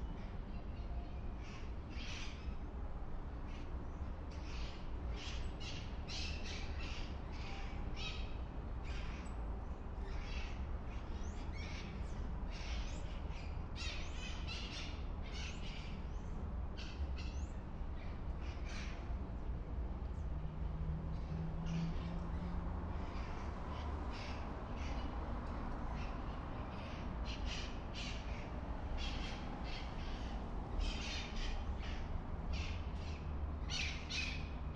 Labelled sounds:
Mitred Parakeet (Psittacara mitratus)
- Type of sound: call